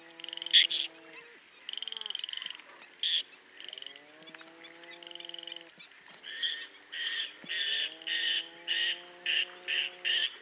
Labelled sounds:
Baillon's Crake (Zapornia pusilla)
- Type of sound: song
- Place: Saint-Joachim, Loire-Atlantique, Pays de la Loire, France
- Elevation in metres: 0
- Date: 2019-06-09 01:00